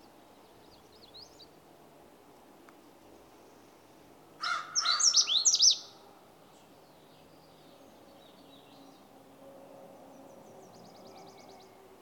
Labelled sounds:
Canada Warbler (Cardellina canadensis)